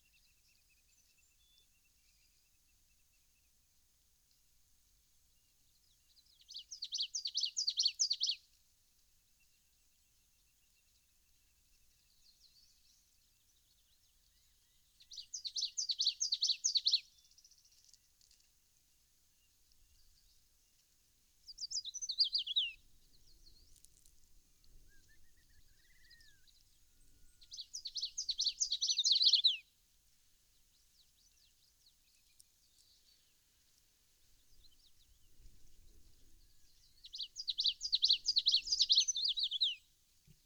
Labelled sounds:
Common Yellowthroat (Geothlypis trichas)
- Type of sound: song